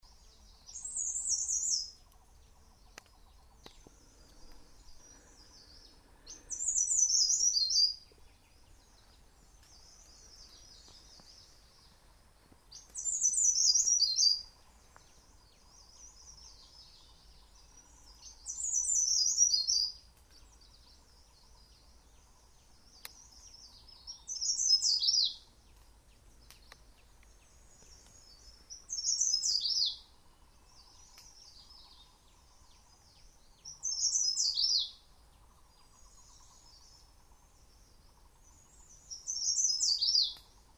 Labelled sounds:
Hainan Leaf Warbler (Phylloscopus hainanus)
- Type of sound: song
- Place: N19°10.873′ E109°45.992′, China
- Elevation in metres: 1403
- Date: 2012-04-08 8:55